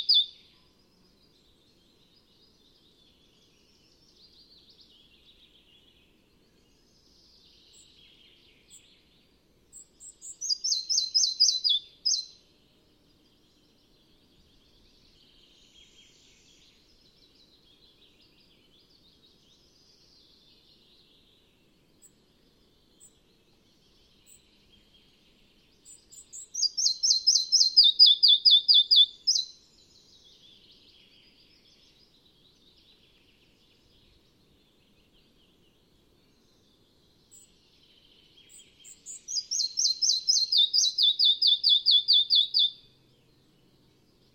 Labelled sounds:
Red-breasted Flycatcher (Ficedula parva)
- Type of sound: song